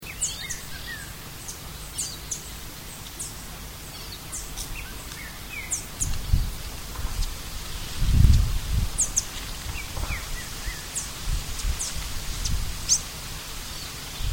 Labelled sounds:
Green-headed Tanager (Tangara seledon)
- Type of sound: call
- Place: Parque do Zizo, Sao Paulo State, Brazil
- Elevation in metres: 630
- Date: 2005-11-24 13:15
- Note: three individuals foraging in a tree